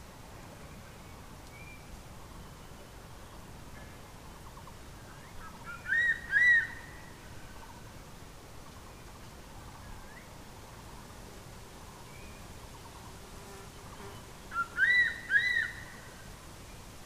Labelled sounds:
Crested Serpent Eagle (Spilornis cheela)
- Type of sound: song